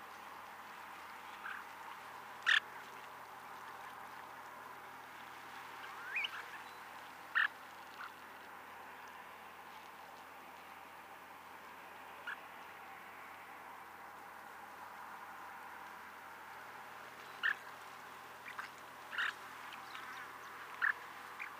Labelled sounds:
Snowy Plover (Charadrius nivosus)
- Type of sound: call